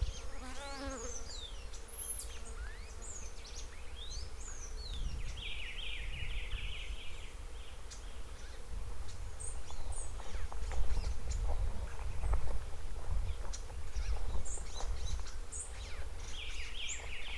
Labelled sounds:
Black-goggled Tanager (Trichothraupis melanops)
- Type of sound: song